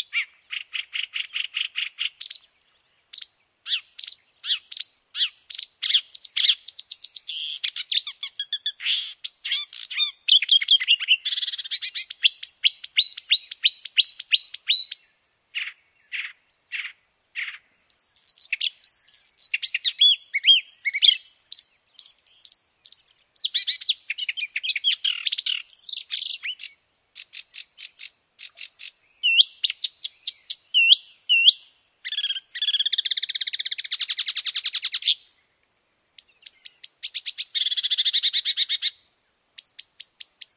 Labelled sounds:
Marsh Warbler (Acrocephalus palustris)